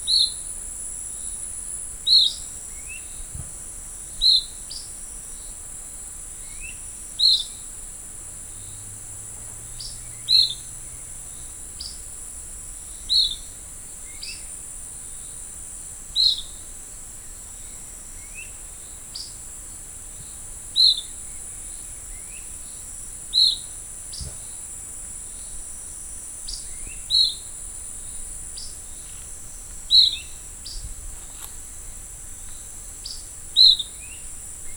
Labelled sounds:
Tropical Pewee (Contopus cinereus)
- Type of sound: song